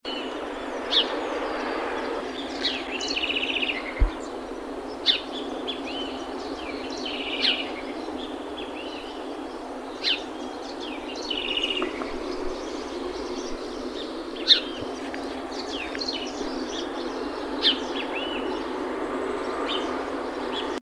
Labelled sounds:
House Sparrow (Passer domesticus)
- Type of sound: call
- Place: Piracicaba, São Paulo, Brazil
- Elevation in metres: 500
- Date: 2012-06-04 06:00